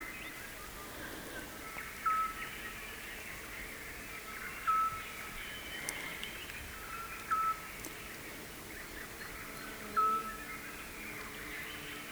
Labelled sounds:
Eurasian Scops Owl (Otus scops)
- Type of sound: song
- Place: Kilemarskiy Rayon, Mari El Republic, Russian Federation
- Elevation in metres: 90
- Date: 2023-05-20 21:00